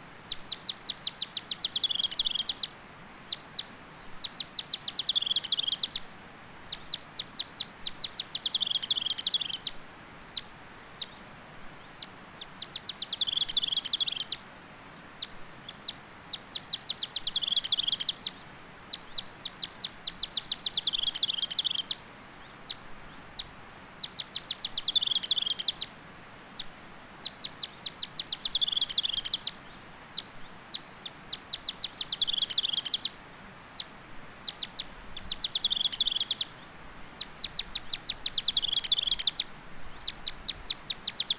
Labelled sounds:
Buff-winged Cinclodes (Cinclodes fuscus)
- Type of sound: song